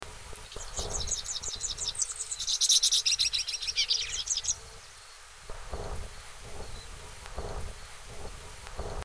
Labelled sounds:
Greater Yellow Finch (Sicalis auriventris)
- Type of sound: flight call, song
- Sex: male
- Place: Cerro Curamalal (Serranías de Ventania), Pdo. Saavedra, Pcia. Buenos Aires, Argentina
- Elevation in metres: 950
- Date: 2015-11-30 10:00
- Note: Sicalis holmbergi: Fig3Ac BLL 483-01. Song in flight display. Lopez-Lanus (2017) A new species of Yellow-Finch (Thraupidae: Sicalis) from